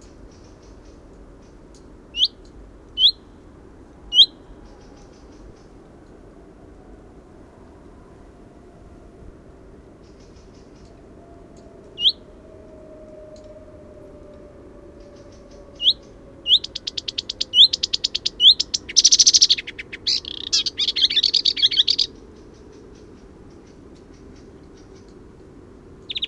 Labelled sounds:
Marsh Warbler (Acrocephalus palustris)
- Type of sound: song